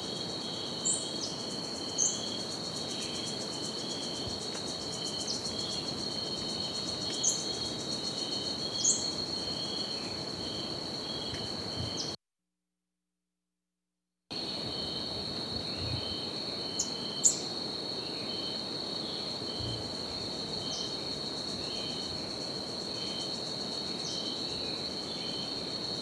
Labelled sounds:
Bronzy Inca (Coeligena coeligena)
- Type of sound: call